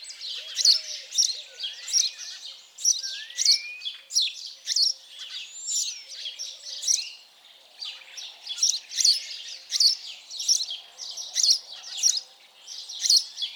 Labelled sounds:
Spanish Sparrow (Passer hispaniolensis)
- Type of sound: song